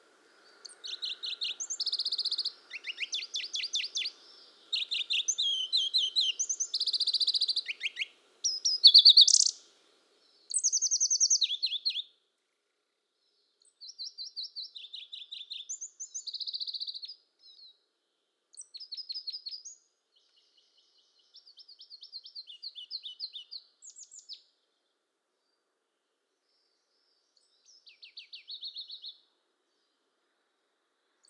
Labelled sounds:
Pallas's Leaf Warbler (Phylloscopus proregulus)
- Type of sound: song
- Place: Kabansky District, Buryatia, Russian Federation
- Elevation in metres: 440
- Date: 2019-06-26 05:00